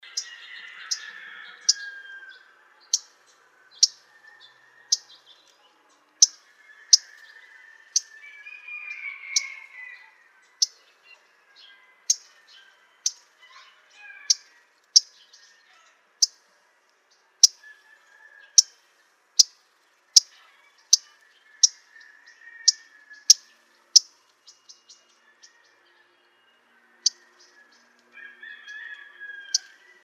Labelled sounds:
MacGillivray's Warbler (Geothlypis tolmiei)
- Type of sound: call
- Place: Alamos, Sonora, Mexico
- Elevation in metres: 300
- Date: 2014-12-22 07:12
- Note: wintering bird